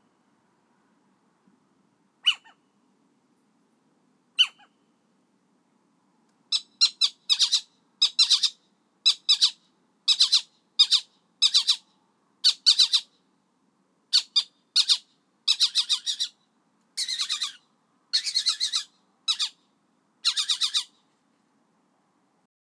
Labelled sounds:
Little Owl (Athene noctua)